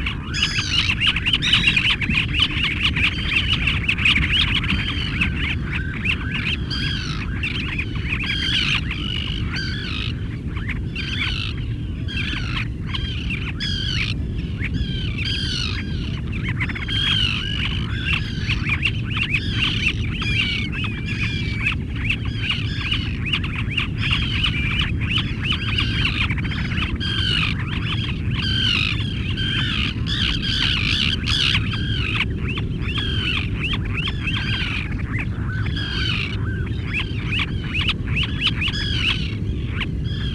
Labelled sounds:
Semipalmated Plover (Charadrius semipalmatus)
- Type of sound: call